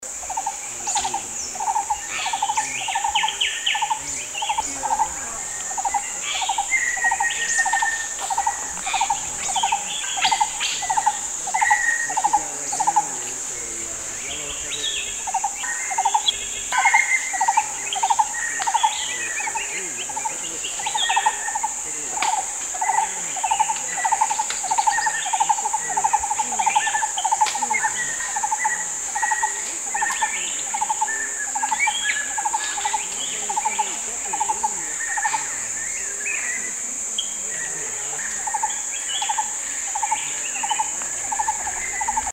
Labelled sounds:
Green-eared Barbet (Psilopogon faiostrictus)
- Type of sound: song
- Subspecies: faiostrictus
- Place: Kaeng Krachen National Park, Khao Pakarang, KM 7-12, Phetchaburi, Thailand
- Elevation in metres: 350
- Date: 2012-01-24
- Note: Singing at a fruiting tree next to the road